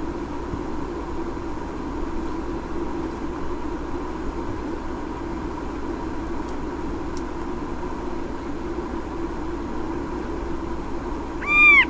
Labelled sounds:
Rufous-capped Antshrike (Thamnophilus ruficapillus)
- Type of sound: song